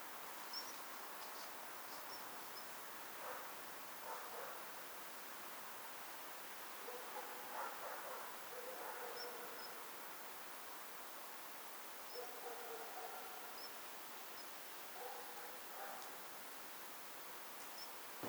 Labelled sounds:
Eurasian Coot (Fulica atra)
- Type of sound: nocturnal flight call
- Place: Arrondissement Brugge (near Brugge), West-Vlaanderen, Vlaams Gewest, Belgium
- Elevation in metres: 10
- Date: 2024-05-07 22:30